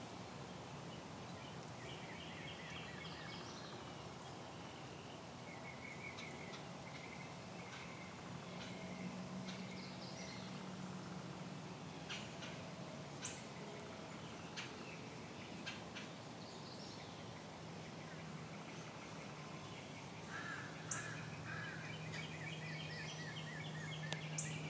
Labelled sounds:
Magnolia Warbler (Setophaga magnolia)
- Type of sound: song